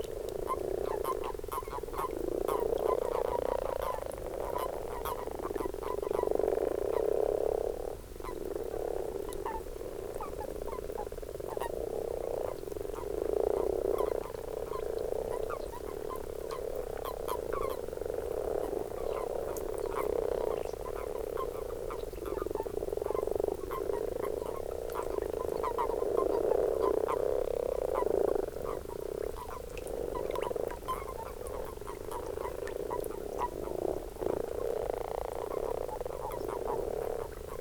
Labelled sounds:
Common Frog (Rana temporaria)
- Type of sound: advertisement call